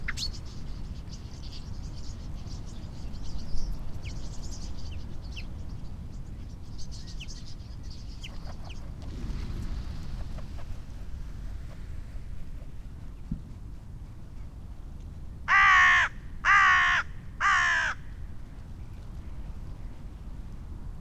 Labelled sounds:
Carrion Crow (Corvus corone)
- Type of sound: call, flight call
- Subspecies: corone
- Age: adult
- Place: Ryedale District (near West Lutton), North Yorkshire, England, United Kingdom
- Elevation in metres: 130
- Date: 2022-12-26 08:34
- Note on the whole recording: Crow call ... time edited unattended extended recording ... background noise ... starling flock heard first as the crows fly over